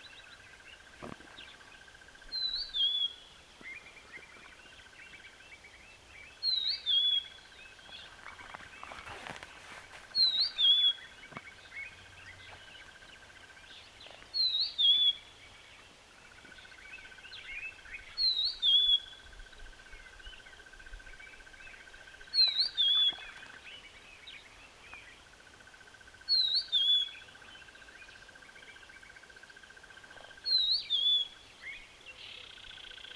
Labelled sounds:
Rufous-naped Lark (Mirafra africana)
- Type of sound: call